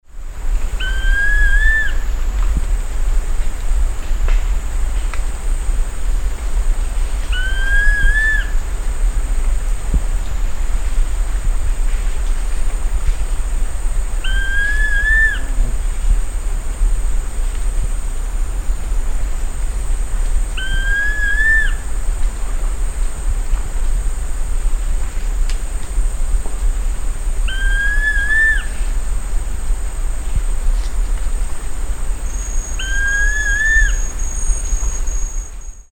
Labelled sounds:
Rufous-tailed Flatbill (Ramphotrigon ruficauda)
- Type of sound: call?
- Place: Peru Cocha Camungo, Manu, Madre de Dios, Peru
- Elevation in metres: 250
- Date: 2009-07-21 10:40